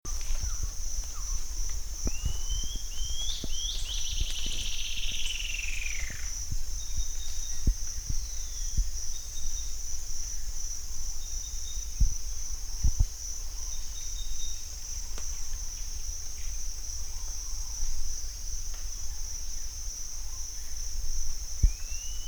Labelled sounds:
Bluish-slate Antshrike (Thamnomanes schistogynus)
- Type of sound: song
- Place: Tahuayo Lodge, Loreto, Peru
- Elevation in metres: 200
- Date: 2005-07-17 7:30